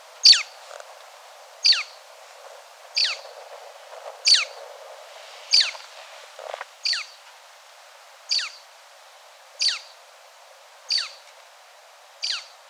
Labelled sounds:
Tawny Antpitta (Grallaria quitensis)
- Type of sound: call
- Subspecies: quitensis
- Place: Papallacta, Napo, Ecuador
- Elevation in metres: 3100
- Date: 2002-11-16 00:00